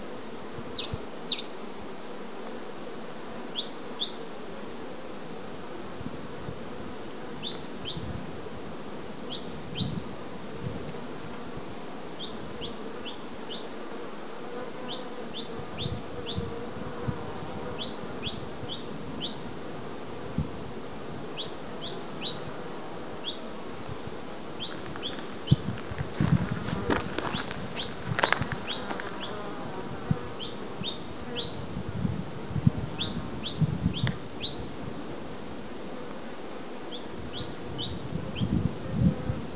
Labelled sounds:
African Blue Tit (Cyanistes teneriffae)
- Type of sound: song
- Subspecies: hedwigae
- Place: Comarca Centro (near Tejeda), Las Palmas, Canarias, Spain
- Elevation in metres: 1000
- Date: 2019-03-12 11:00